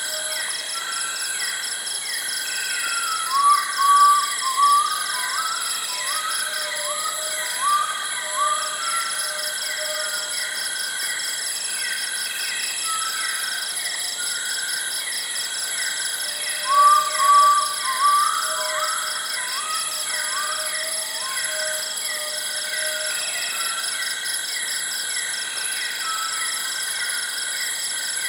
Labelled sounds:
Oriental Bay Owl (Phodilus badius)
- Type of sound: song